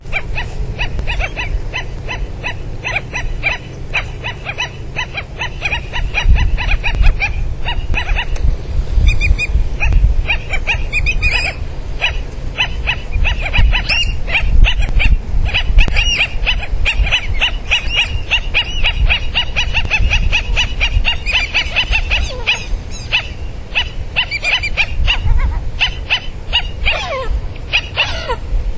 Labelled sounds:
White-backed Stilt (Himantopus melanurus)
- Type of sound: song
- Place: Valizas- Rocha, Uruguay
- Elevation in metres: 0
- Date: 2013-04-21 17:30